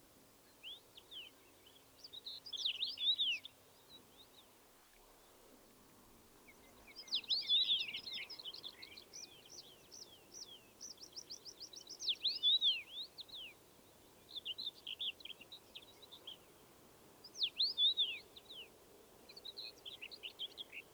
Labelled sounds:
Common Rosefinch (Carpodacus erythrinus)
- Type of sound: song